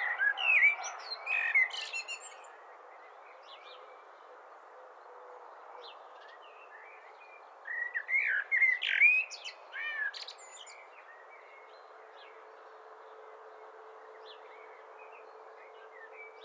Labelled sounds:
Common Blackbird (Turdus merula)
- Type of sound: song